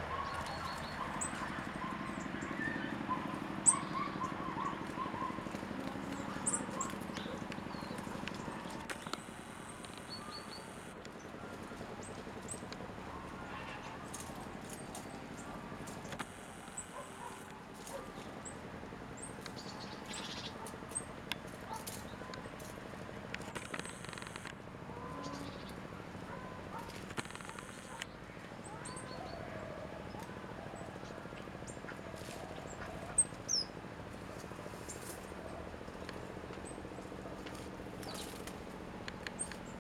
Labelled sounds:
Coal Tit (Periparus ater)
- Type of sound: call